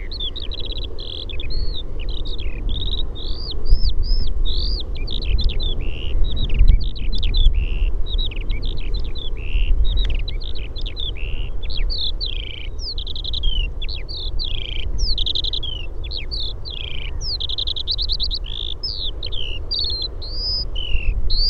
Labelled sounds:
Eurasian Skylark (Alauda arvensis)
- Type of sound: song